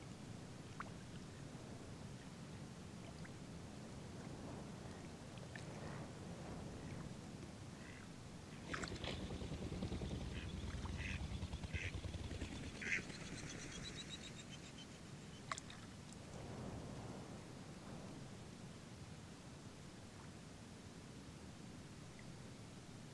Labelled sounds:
Mallard (Anas platyrhynchos)
- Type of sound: nocturnal flight call
- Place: Derrynafinnia, County Cork, Ireland
- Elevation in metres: 0
- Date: 2022-09-28 00:00